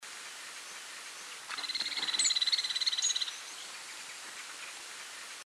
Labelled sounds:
Crag Chilia (Ochetorhynchus melanurus)
- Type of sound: subsong
- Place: Parque Nacional La Campana, sector Cajón Grande, Olmué, Quillota, Valparaíso., Chile
- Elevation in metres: 420
- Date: 2022-07-11 10:35
- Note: DCB 846-5